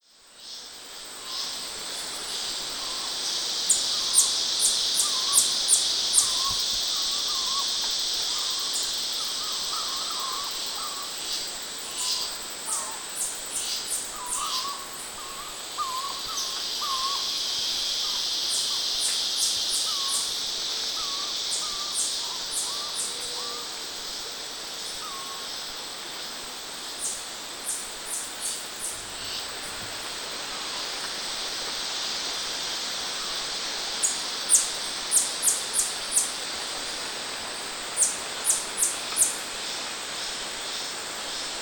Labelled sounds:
Purple-chested Hummingbird (Polyerata rosenbergi)
- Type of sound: call
- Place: Rio Silanche, Pedro Vicente Maldonado, Pichincha, Ecuador
- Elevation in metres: 400
- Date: 2015-02-20 16:30
- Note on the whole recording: Many thanks to Dušan M. Brinkhuizen for the identification! Sennheiser ME66 + K6 + FEL 3.5 MX + Sony PCM-M10; fade in/fade out with Audacity